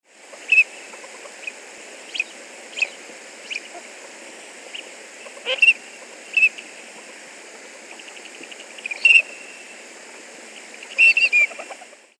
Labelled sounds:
Yellow-billed Teal (Anas flavirostris)
- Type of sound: call
- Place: PN Lago Puelo, Chubut, Argentina